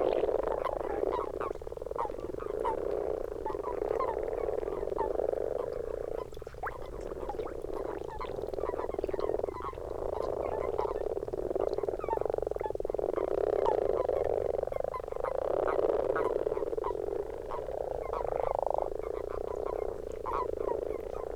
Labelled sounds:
Common Frog (Rana temporaria)
- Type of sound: advertisement call